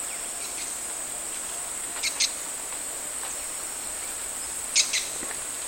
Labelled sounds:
Red-flanked Lorikeet (Hypocharmosyna placentis)
- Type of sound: flight call
- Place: Weda, Central Halmahera, North Maluku, Indonesia
- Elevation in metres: 200
- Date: 2013-09-15 10:30